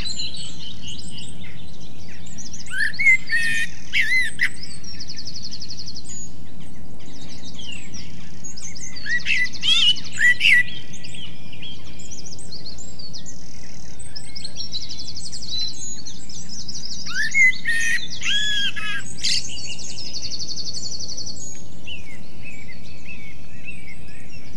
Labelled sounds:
Common Blackbird (Turdus merula)
- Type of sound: song